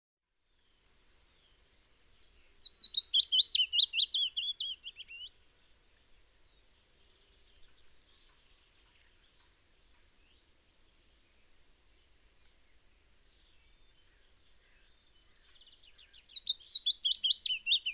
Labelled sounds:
Willow Warbler (Phylloscopus trochilus)
- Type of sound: song
- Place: Hoegaarden, Vlaams-Brabant, Vlaanderen, Belgium
- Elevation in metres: 100
- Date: 2021-04-09 09:00